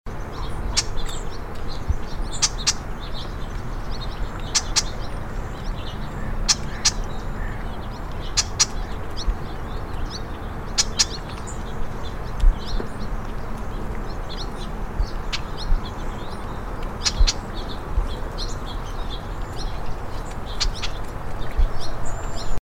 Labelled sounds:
Marsh Wren (Cistothorus palustris)